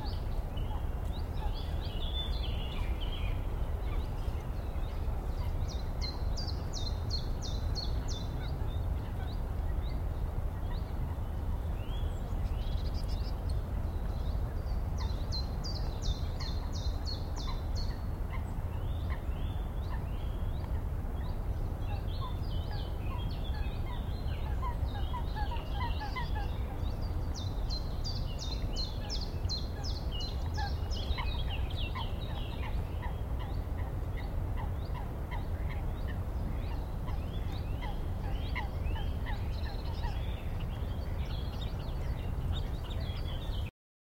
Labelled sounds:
Common Chiffchaff (Phylloscopus collybita)
- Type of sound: song